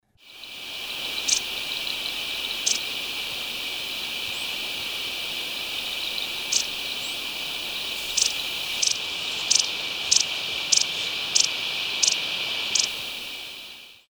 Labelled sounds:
Black-thighed Puffleg (Eriocnemis derbyi)
- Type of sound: call
- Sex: male
- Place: Risaralda: upper Ucumarí Regional Park, w-slope of Central Andes, Colombia
- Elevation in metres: 3000
- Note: Moore et al. 2013: Bird Sounds of Ecuador DVD. Perched